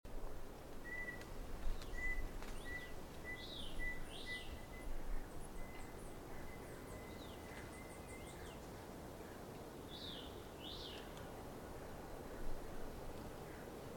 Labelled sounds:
Chestnut-naped Antpitta (Grallaria nuchalis)